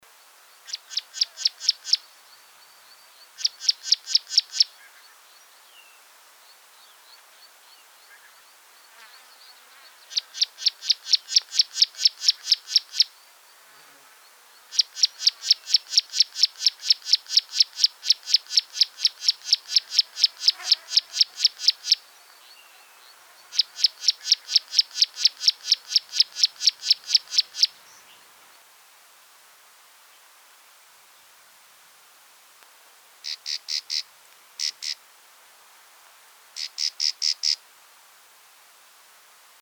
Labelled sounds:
Karoo Prinia (Prinia maculosa)
- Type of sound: song
- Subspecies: maculosa
- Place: Kwaa ttu camp, Swartland Local Municipality, West Coast DC, Western Cape, South Africa
- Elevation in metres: 80
- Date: 2019-10-20 12:40